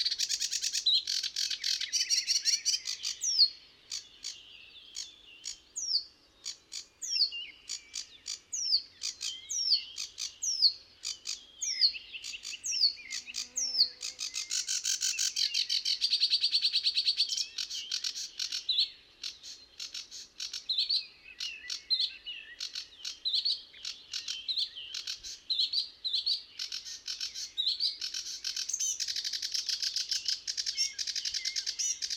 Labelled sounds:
Sedge Warbler (Acrocephalus schoenobaenus)
- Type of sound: song